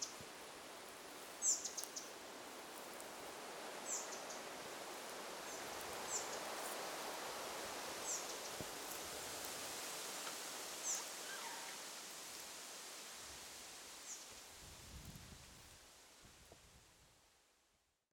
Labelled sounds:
Spotted Flycatcher (Muscicapa striata)
- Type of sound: alarm call